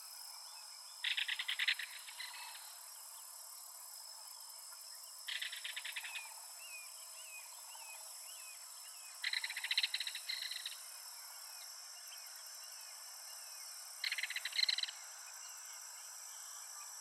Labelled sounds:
Belted Kingfisher (Megaceryle alcyon)
- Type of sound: flight call